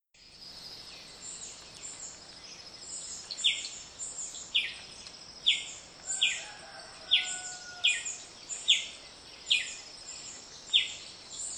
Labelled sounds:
Ruby-crowned Tanager (Tachyphonus coronatus)
- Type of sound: dawn song, song
- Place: Fazenda Angelim, Ubatuba SP, Brazil
- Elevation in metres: 30
- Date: 2017-01-14 07:19